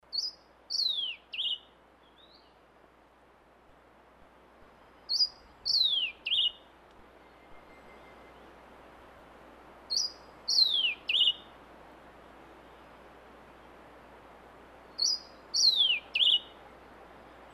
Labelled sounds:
Steere's Liocichla (Liocichla steerii)
- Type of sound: call, song
- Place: Taroko Gorge, Taiwan
- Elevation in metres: 50
- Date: 2009-04-19 07:00